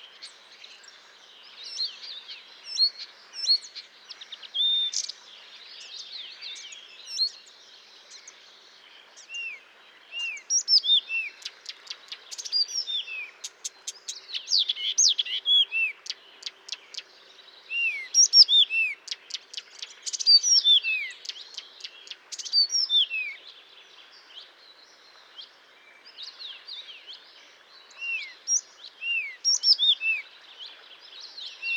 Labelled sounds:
Blyth's Reed Warbler (Acrocephalus dumetorum)
- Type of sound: song